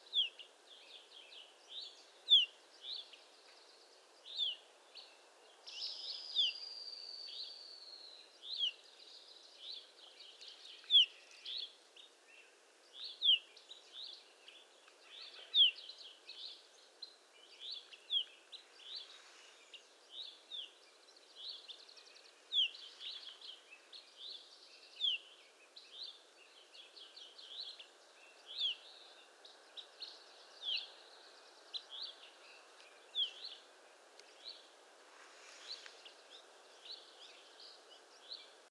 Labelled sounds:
Olive Warbler (Peucedramus taeniatus)
- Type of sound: call